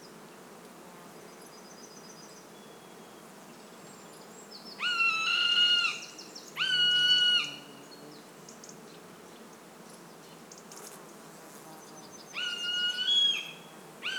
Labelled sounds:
Common Buzzard (Buteo buteo)
- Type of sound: begging call